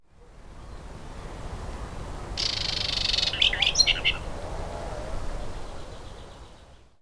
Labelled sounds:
Barred Warbler (Curruca nisoria)
- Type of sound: call
- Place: Polanica-Zdrój, kłodzki, Województwo dolnośląskie, Poland
- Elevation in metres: 380
- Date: 2019-05-04 12:00
- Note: Bushes among fields and meadows, ZOOM H1n